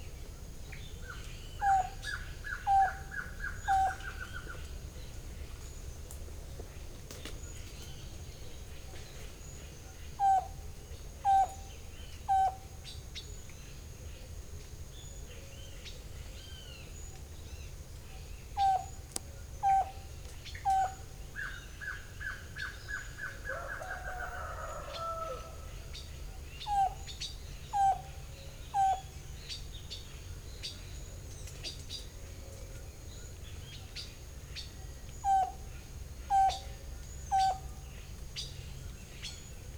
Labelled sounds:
Amazonian Antpitta (Hylopezus berlepschi)
- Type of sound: song
- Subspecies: berlepschi
- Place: Parauapebas, Pará, Brazil
- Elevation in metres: 260
- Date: 2022-06-26 11:00